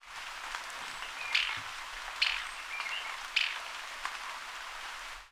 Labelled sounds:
Rufous-crowned Tody-Flycatcher (Poecilotriccus ruficeps)
- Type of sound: call
- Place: Napo: 'Cabañas San Isidro', 1-2 km SW Cosanga, Ecuador
- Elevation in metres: 2100
- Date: 2024-03-10 14:13